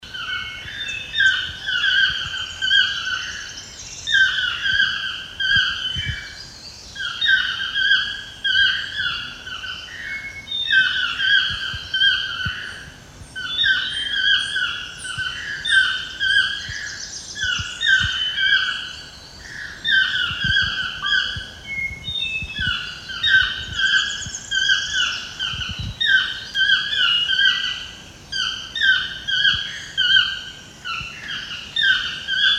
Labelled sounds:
Yellow-throated Toucan (Ramphastos ambiguus)
- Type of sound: song
- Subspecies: swainsonii
- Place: Pichincha: Milpe, Ecuador
- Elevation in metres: 1130
- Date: 2021-04-15 11:50